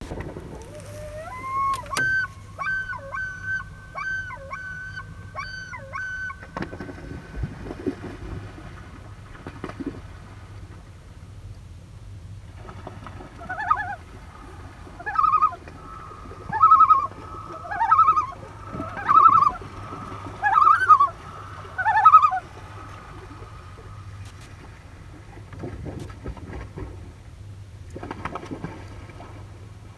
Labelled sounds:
Common Loon (Gavia immer)
- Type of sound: call
- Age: adult
- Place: Lac Simon (baie Dorée), Duhamel, Québec, Canada
- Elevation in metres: 200
- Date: 2021-08-04 20:41
- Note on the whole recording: Agressive interaction between two adults, most probably males. The two individuals were silently circling each other, dipping frequently their beak in the water. Our canoe was positioned about 20 meters from the two loons. Suddenly, Common Loon A started vocalizing a "yodel" while standing upright in the water in the "vulture position", wings fully extended and facing Common Loon B. Afterwards, Loon A went back to a horizontal position and started a series of 14 "tremolos" while paddling aggressively with its wings, neck fully extended towards Loon B. This "paddling" sound can be clearly heard in the recording. All the while, Loon B was slowly retreating. At the end, after a 13 seconds silence, Loon A emitted one last "tremolo" while Loon B had fully retreated